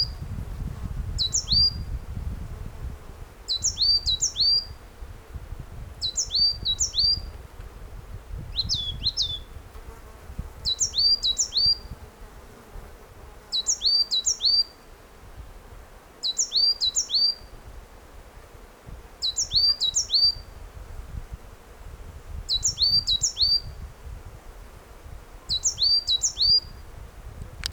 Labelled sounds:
Yellow-bellied Tit (Pardaliparus venustulus)
- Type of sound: song